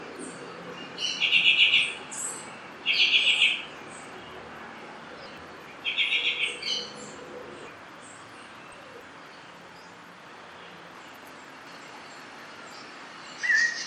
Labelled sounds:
Pale-breasted Thrush (Turdus leucomelas)
- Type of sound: call, song
- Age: adult
- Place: Caldas Novas-Goiás: Pousada Jardim das Primaveras, Brazil
- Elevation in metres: 700
- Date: 2022-08-27 6:56